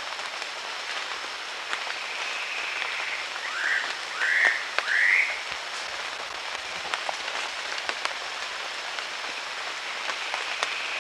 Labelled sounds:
Cryptic Treehunter (Cichlocolaptes mazarbarnetti)